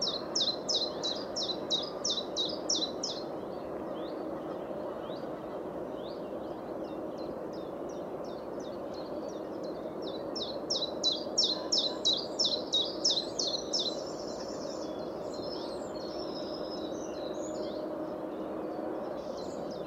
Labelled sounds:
Common Cuckoo (Cuculus canorus)
- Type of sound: song